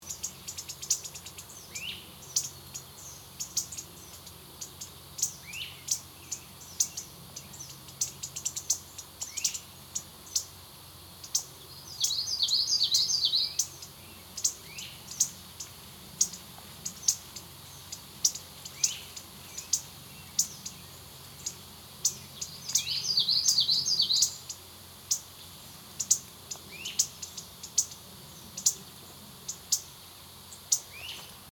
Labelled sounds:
Indigo Bunting (Passerina cyanea)
- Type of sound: alarm call, call
- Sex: female, male
- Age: adult
- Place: Tama (near Burlington), Des Moines, Iowa, United States
- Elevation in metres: 220
- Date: 2022-07-22 09:00
- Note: about 5m away in shrubby forest edge near tall grass prairie